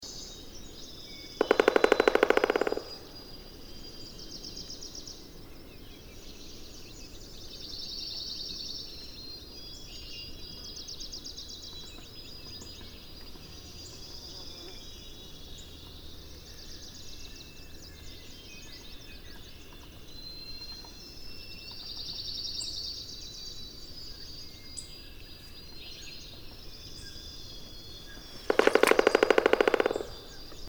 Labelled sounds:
American Three-toed Woodpecker (Picoides dorsalis)
- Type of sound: drumming
- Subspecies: bacatus
- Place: Square Lake Bog, Aroostook Co., Maine, United States
- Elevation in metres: 190
- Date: 2011-05-30 07:10
- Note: natural sound; from a female bird drumming on a dead spruce tree in the middle of an open spruce/larch bog with many dead trees